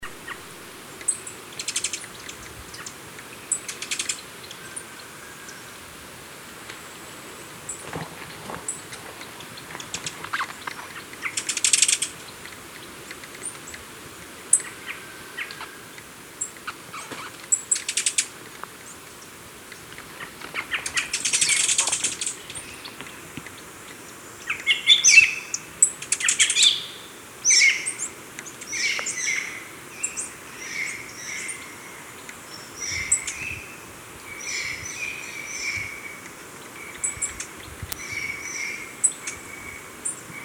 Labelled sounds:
Superciliaried Hemispingus (Thlypopsis superciliaris)
- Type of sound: call, duet
- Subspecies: maculifrons
- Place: Loja: above Jimbura, Ecuador
- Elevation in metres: 3000
- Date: 1992-11-11